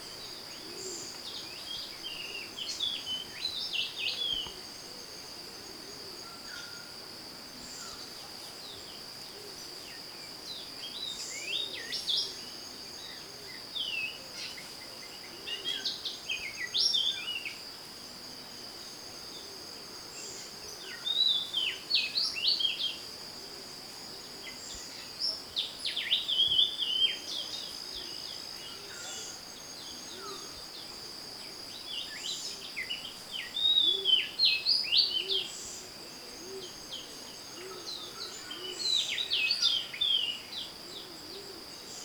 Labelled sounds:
Ashy-bellied White-eye (Zosterops citrinella)
- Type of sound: song
- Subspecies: albiventris
- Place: Mt Taur, ROmang Island, Maluku Barat Daya, Maluku, Indonesia
- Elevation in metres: 550
- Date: 2010-10-15 12:00